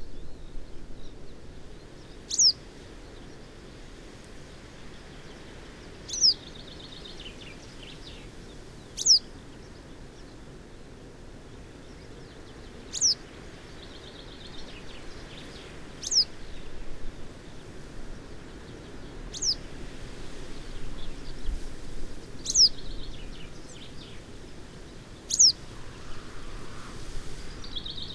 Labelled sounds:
Western Yellow Wagtail (Motacilla flava)
- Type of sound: call